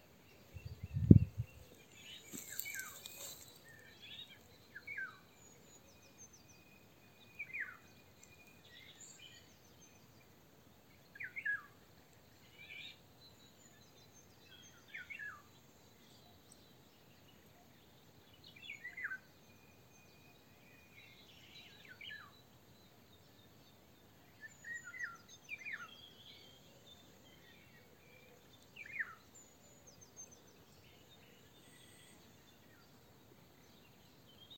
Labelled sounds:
Eurasian Golden Oriole (Oriolus oriolus)